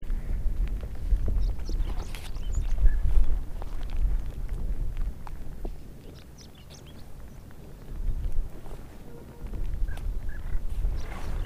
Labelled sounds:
Hellmayr's Pipit (Anthus hellmayri)
- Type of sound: song
- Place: Abra Pampa, Cochinoca, Jujuy Province, Argentina
- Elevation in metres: 3500
- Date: 2013-01-20 12:00